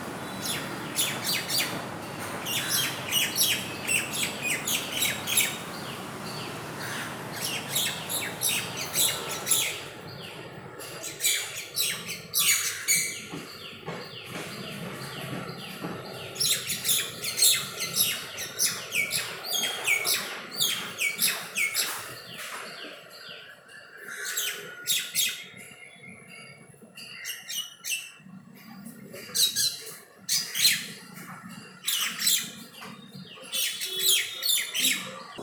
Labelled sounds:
Common Myna (Acridotheres tristis)
- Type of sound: call